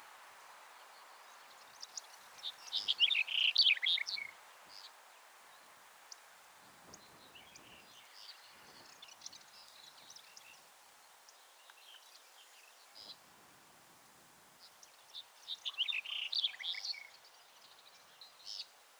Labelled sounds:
Black-headed Bunting (Emberiza melanocephala)
- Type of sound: song
- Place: Lesvos. Petrified Forest Park., Greece
- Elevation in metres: 220
- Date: 2023-05-03 12:05